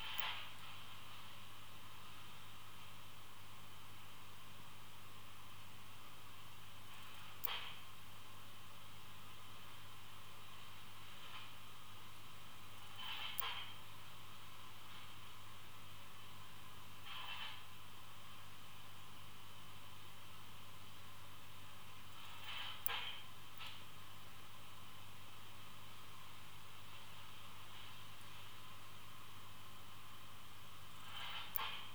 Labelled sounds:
Arnobia ocellata
- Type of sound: calling song